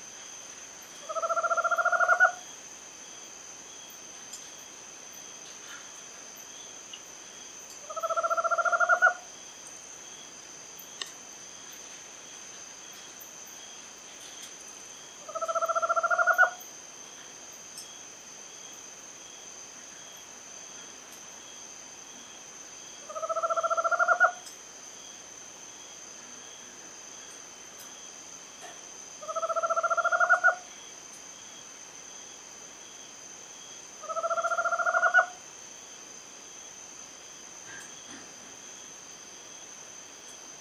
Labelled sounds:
Tropical Screech Owl (Megascops choliba)
- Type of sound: song